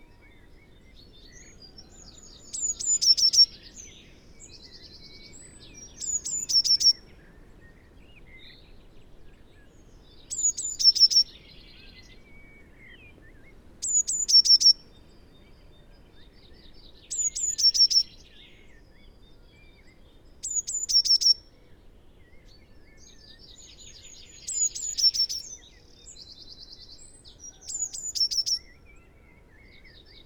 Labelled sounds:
Eurasian Blue Tit (Cyanistes caeruleus)
- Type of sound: song